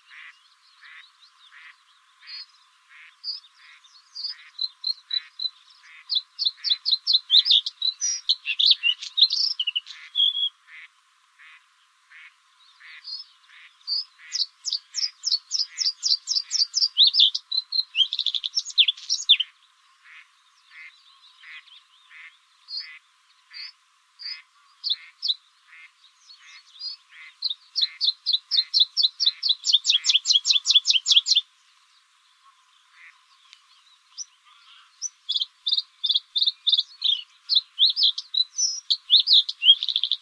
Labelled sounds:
Bluethroat (Luscinia svecica)
- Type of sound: song